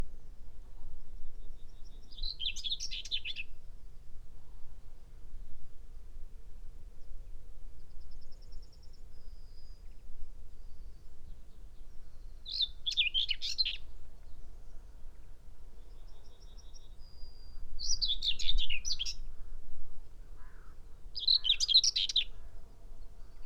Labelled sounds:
Common Whitethroat (Curruca communis)
- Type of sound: song
- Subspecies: communis
- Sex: male
- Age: adult
- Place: Ryedale District, (near Helperthorpe), North Yorkshire, England, United Kingdom
- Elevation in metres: 80
- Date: 2020-07-26 06:32
- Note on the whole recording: Whitethroat song ... xlr SASS on tripod to MixPre3 ... not edited ... background noise